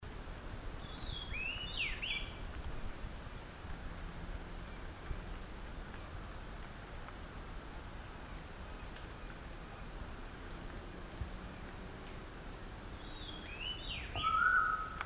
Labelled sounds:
Spot-breasted Wren (Pheugopedius maculipectus)
- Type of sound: song
- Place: Rancho Cielito, Tamaulipas, Mexico
- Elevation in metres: 140
- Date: 1989-08-09
- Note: Natural song from one individual